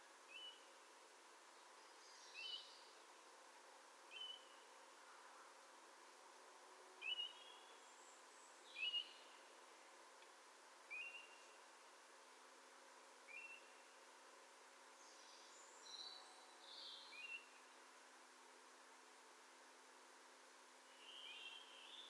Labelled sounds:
Eurasian Stone-curlew (Burhinus oedicnemus)
- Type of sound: nocturnal flight call